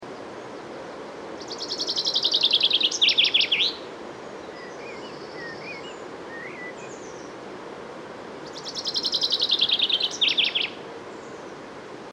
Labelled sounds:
Common Chaffinch (Fringilla coelebs)
- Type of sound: song
- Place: London Borough of Tower Hamlets (near London), Greater London, England, United Kingdom
- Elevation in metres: 10
- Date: 2016-05-07 08:00